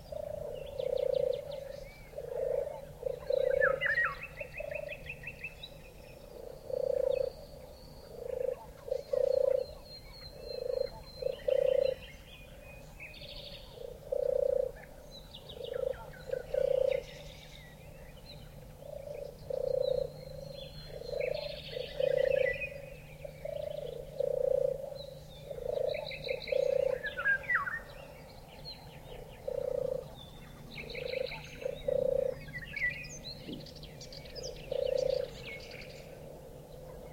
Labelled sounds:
European Turtle Dove (Streptopelia turtur)
- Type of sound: song